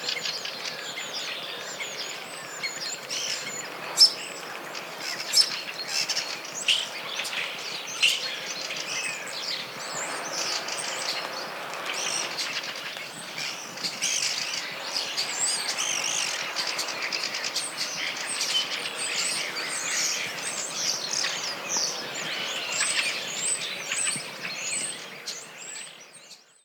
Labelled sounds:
Common Starling (Sturnus vulgaris)
- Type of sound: song